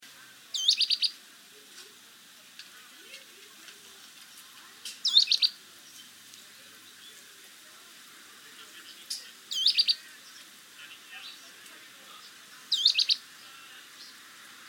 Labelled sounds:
White-backed Mousebird (Colius colius)
- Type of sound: call
- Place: Brandvlei, Namakwa, Northern Cape, South Africa
- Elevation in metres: 900
- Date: 2017-07-01 13:00
- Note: Calling while feeding on small berries in the garden of a roadside cafe. Noise from traffic and other diners in the background